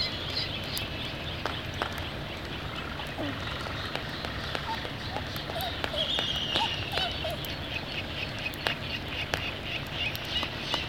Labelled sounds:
Laysan Albatross (Phoebastria immutabilis)